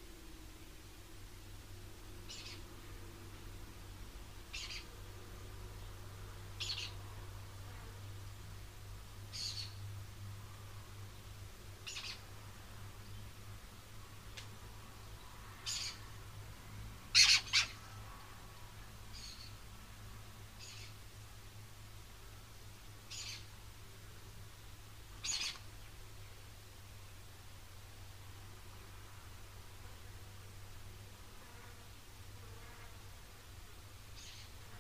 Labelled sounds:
Lesser Kestrel (Falco naumanni)